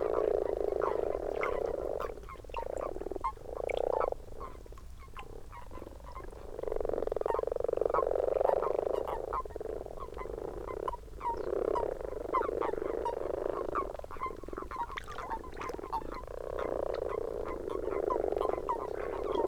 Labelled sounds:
Common Frog (Rana temporaria)
- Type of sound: advertisement call